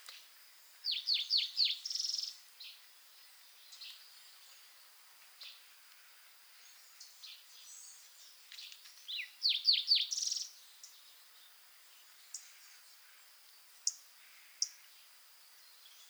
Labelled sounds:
Green-tailed Towhee (Pipilo chlorurus)